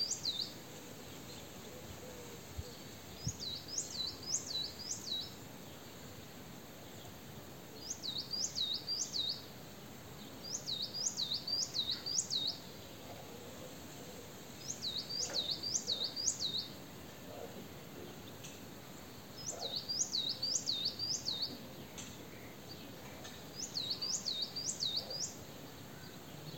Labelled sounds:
Coal Tit (Periparus ater)
- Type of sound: song